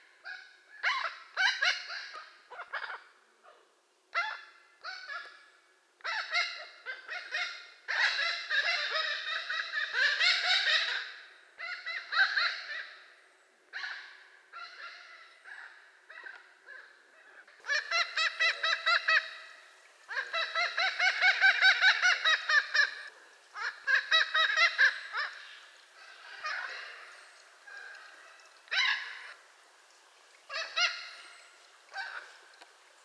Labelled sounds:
Thick-billed Parrot (Rhynchopsitta pachyrhyncha)
- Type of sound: call